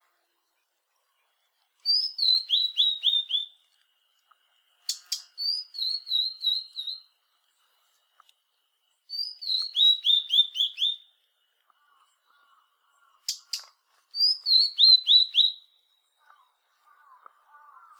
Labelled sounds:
Blue-and-white Flycatcher (Cyanoptila cyanomelana)
- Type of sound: alarm call
- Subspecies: cyanomelana
- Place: Erimo-chō, Hokkaidō, Japan
- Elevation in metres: 60
- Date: 2015-07-04 02:30
- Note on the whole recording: Female alarming by a transversal path on a steep wooded slope